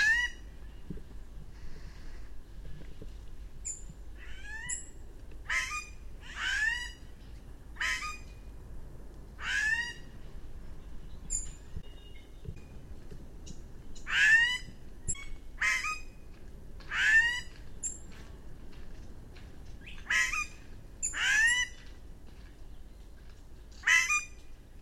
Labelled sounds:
Mexican Cacique (Cassiculus melanicterus)
- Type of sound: call